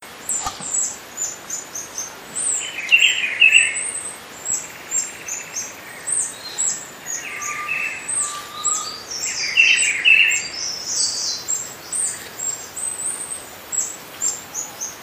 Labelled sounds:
Reddish Hermit (Phaethornis ruber)
- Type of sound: song
- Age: adult
- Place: Nerópolis, Goiás-Fundação Paulo de Tarso, Brazil
- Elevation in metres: 850
- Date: 2020-01-19 9:07